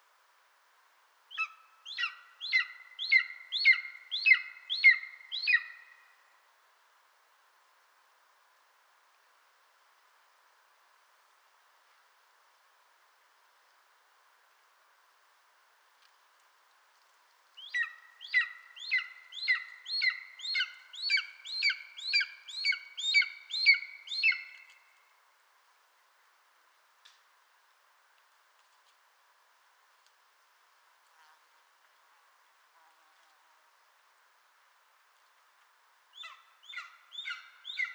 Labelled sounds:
Golden Eagle (Aquila chrysaetos)